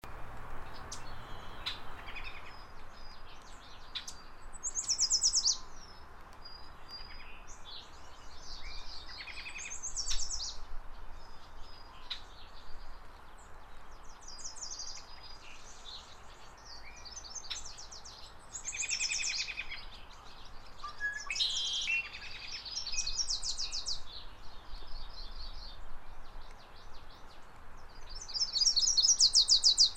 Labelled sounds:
American Yellow Warbler (Setophaga aestiva)
- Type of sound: call, song
- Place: Swan Lake, Victoria, Vancouver Island, BC, Canada
- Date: 2013-05-01 09:39